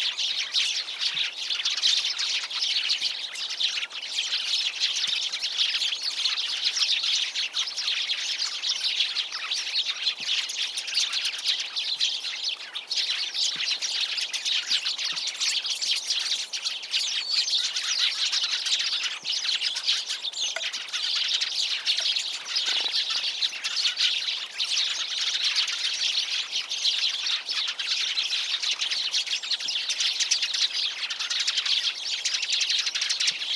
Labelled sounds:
Eurasian Tree Sparrow (Passer montanus)
- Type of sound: call